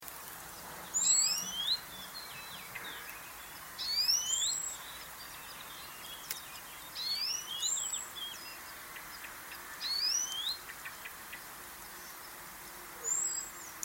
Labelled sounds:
European Greenfinch (Chloris chloris)
- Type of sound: call
- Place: Sítio de Cabanas, São Vicente, Braga, Braga, Portugal
- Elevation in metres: 150
- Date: 2021-07-09 09:41